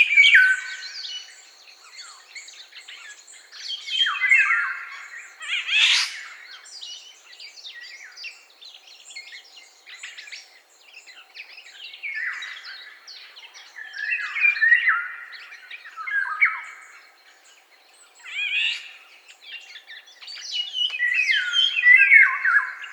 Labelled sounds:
Eurasian Golden Oriole (Oriolus oriolus)